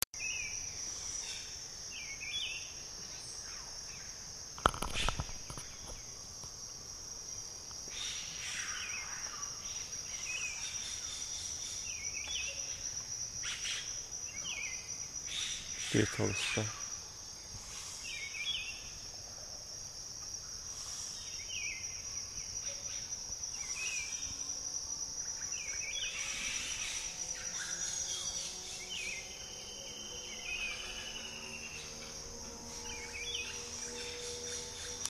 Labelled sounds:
Buff-throated Saltator (Saltator maximus)
- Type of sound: song
- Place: Explorer's Inn, Tambopata, Peru
- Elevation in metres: 100